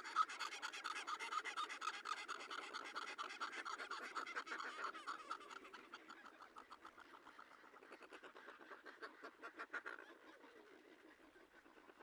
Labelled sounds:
Antarctic Petrel (Thalassoica antarctica)